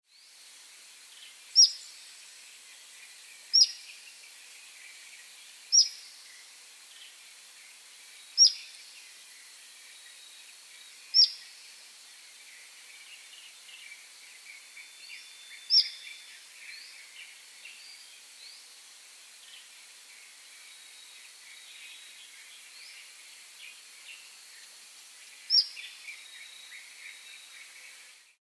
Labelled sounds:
Cinnamon-chested Bee-eater (Merops oreobates)
- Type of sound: alarm call
- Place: Ruhija, Bwindi Impenetrable Forest, Kisoro, Western Region, Uganda
- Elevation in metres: 2400
- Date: 2015-02-26 09:31
- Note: One individual calling from an exposed perch near nesting cavity. Habitat: primary montane forest